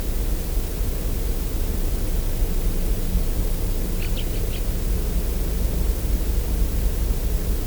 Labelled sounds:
Ring Ouzel (Turdus torquatus)
- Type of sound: nocturnal flight call
- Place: Isle of Wight (near Ventnor), England, United Kingdom
- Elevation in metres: 40
- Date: 2023-03-20 21:07
- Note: 00:03